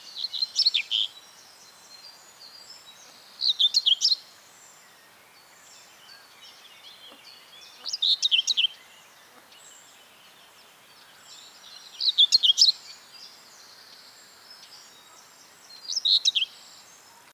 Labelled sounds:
Common Whitethroat (Curruca communis)
- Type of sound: song